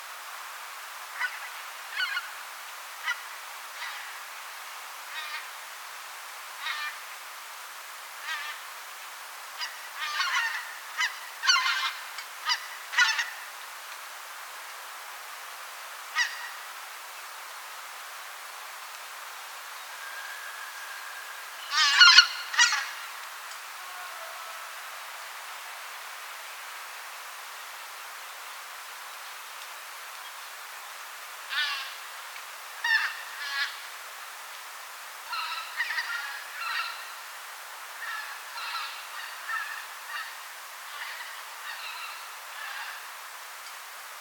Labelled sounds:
Greater White-fronted Goose (Anser albifrons)
- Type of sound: nocturnal flight call
- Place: Bremerhaven, Bremen, Germany
- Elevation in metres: 10
- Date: 2020-11-12 23:00
- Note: Mixed flock with probably Pink-footed/Bean goose